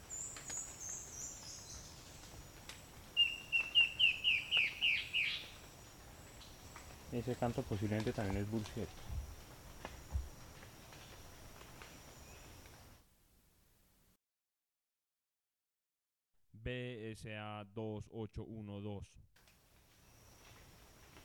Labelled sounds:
Guianan Warbling Antbird (Hypocnemis cantator)